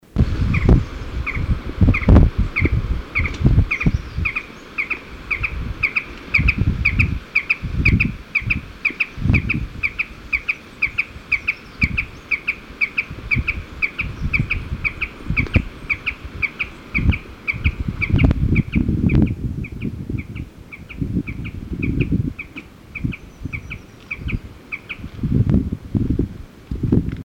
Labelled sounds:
Long-tailed Tapaculo (Scytalopus micropterus)
- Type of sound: song
- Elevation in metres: 2035
- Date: 1991-08-23 06:23